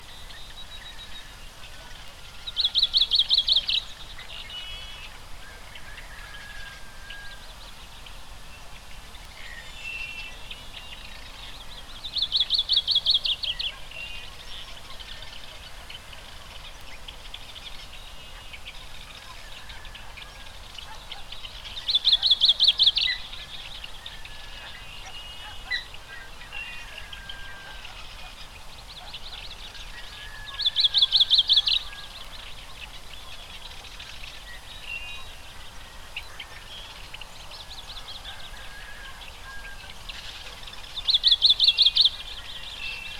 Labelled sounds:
Black-polled Yellowthroat (Geothlypis speciosa)
- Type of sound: song
- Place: Almoloya marshes, México, Mexico
- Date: 2003-04-19 10:30
- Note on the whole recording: ID certainty 100%. (Archiv. tape 170 side A track 1 seq. B)